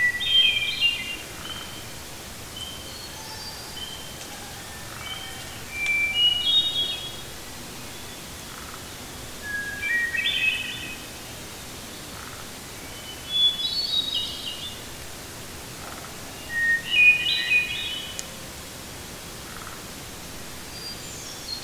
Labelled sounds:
Hermit Thrush (Catharus guttatus)